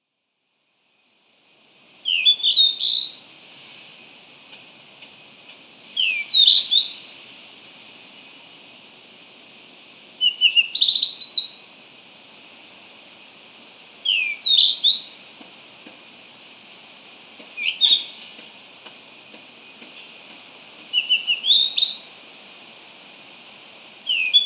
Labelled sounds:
Blue-and-white Flycatcher (Cyanoptila cyanomelana)
- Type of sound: song
- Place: Ulleung-gun, Gyeongsangbuk-do, South Korea
- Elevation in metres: 240
- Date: 2013-07-03 13:30